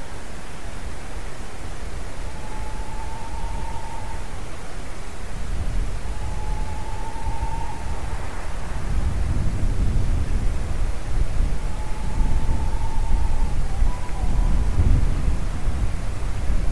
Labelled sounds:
Tawny Owl (Strix aluco)